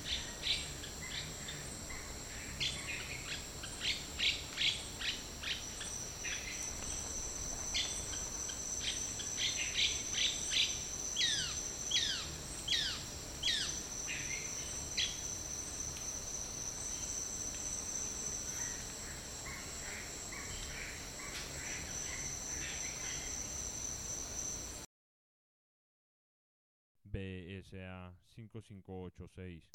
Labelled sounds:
Ochre-bellied Flycatcher (Mionectes oleagineus)